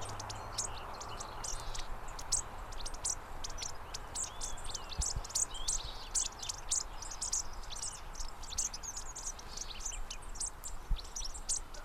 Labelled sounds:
American Bushtit (Psaltriparus minimus)
- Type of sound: call